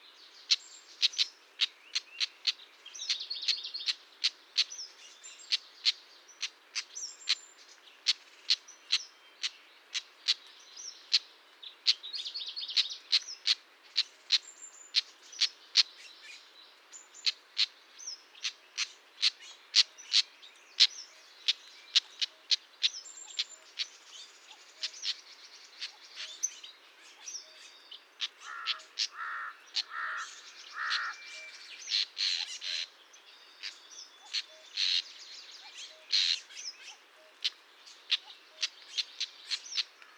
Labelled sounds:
Blunt-winged Warbler (Acrocephalus concinens)
- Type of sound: call
- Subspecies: concinens
- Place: Hu Ping Shan NNR, Hunan province, China
- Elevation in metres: 1575
- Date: 2017-06-05 13:00
- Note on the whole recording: Rank grassy patch in forest clearing with scattered trees. Normalised, 12dB HP 800Hz. Same bird as XC754287 and XC754288